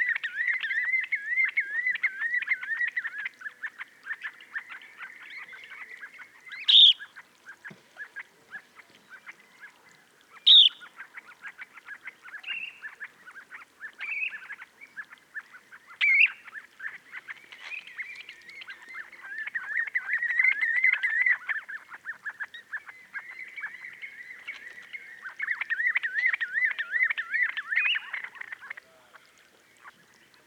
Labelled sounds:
Common Ringed Plover (Charadrius hiaticula)